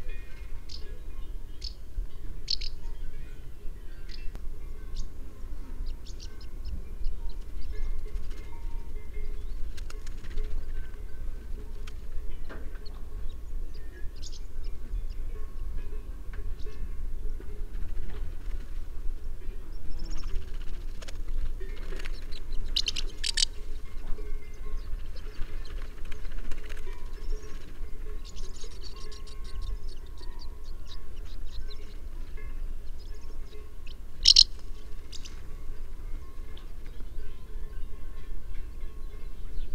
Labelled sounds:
Common House Martin (Delichon urbicum)
- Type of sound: flight call